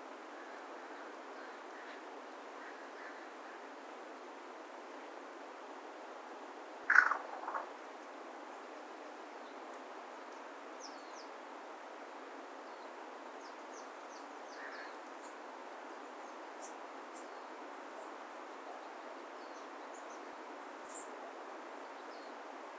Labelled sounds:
American Crow (Corvus brachyrhynchos)
- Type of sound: call
- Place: Morro Bay, San Luis Obispo County, California, United States
- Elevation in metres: 10
- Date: 2019-09-02 10:49
- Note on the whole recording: Taken from XC496355 but edited to emphasize the "gurgle" calls. Timing maintained, but some loud "caws" removed. (Recorded with iXY Røde microphone, using RødeRec app on iPhone 5s)